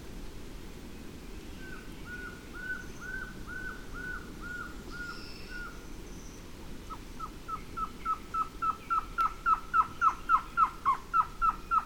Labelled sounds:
Surucua Trogon (Trogon surrucura)
- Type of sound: song